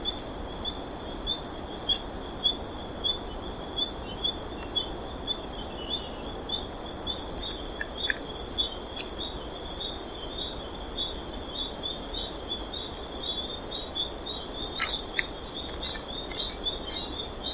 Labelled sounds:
Multicolored Tanager (Chlorochrysa nitidissima)
- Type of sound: call, flight call, song
- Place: Otun Quimbaya, Pereira, Risaralda, Colombia
- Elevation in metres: 1900
- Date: 2015-10-18 11:00